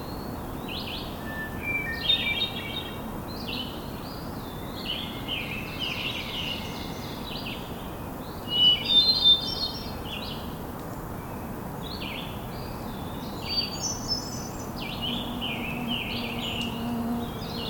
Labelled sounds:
Hermit Thrush (Catharus guttatus)
- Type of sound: song